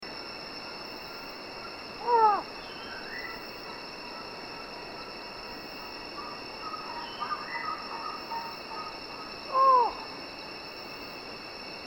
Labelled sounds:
Collared Forest Falcon (Micrastur semitorquatus)
- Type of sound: call
- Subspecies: naso
- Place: San Gerardo Biological Station, Guanacaste, Costa Rica
- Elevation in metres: 1200
- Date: 2019-02-07